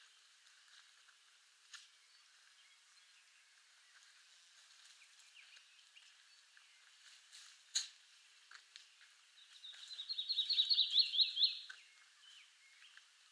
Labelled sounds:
Painted Whitestart (Myioborus pictus)
- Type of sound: song